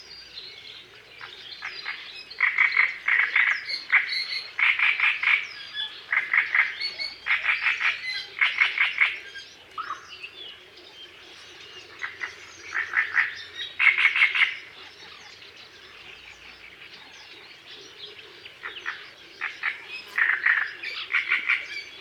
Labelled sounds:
Great Reed Warbler (Acrocephalus arundinaceus)
- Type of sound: song
- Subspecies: zarudnyi
- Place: Yekpyndy, Kazakhstan
- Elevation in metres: 352
- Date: 2011-05-25 10:58